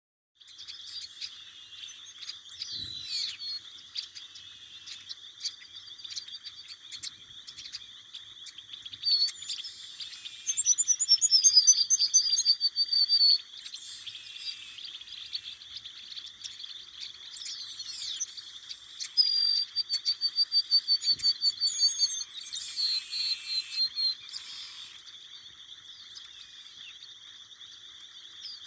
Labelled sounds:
Chestnut-capped Blackbird (Chrysomus ruficapillus)
- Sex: male
- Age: adult
- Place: Esperanza, Departamento Las Colonias, Santa Fe, Argentina
- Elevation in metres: 40
- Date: 2020-12-16 18:30